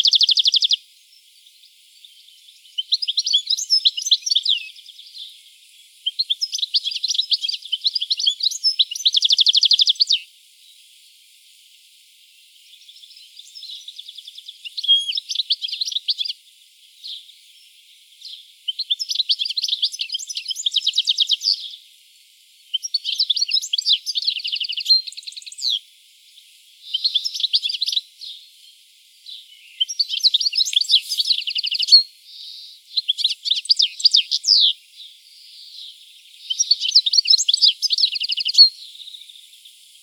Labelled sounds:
European Goldfinch (Carduelis carduelis)
- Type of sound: song